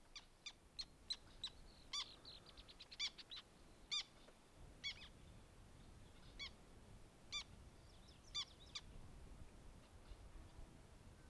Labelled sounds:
Black Tern (Chlidonias niger)
- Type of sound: call
- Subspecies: surinamensis
- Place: Vanderhoof, Bulkley-Nechako, British Columbia, Canada
- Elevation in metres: 750
- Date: 2014-06-05 17:02
- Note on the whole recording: Small number of Black Terns nest annually at this marsh, and sometimes cross highway between main pond area and more vegetated wet area. Birds recorded were flying around southern portion of marsh. No editing to sound